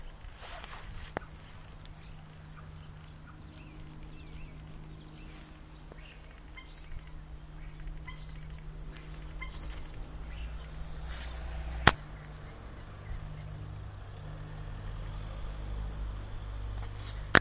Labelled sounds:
Common Starling (Sturnus vulgaris)
- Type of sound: song
- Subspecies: vulgaris
- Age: adult
- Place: Tifanet. Fabryka ruchu. Bułka A. (near Kęty), Powiat oświęcimski, Małopolskie, Poland
- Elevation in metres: 280
- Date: 2021-03-26 13:31